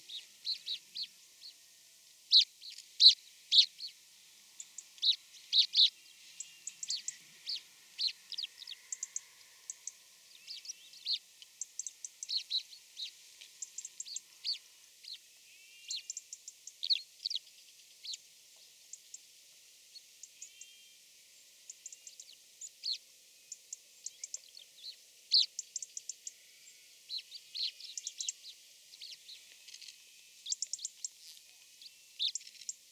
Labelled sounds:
Richard's Pipit (Anthus richardi)
- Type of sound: flight call
- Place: Arrondissement d'Arles (near Saint-Martin-de-Crau), Bouches-du-Rhone, Provence-Alpes-Côte d'Azur, France
- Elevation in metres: 20
- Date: 2022-11-13 09:00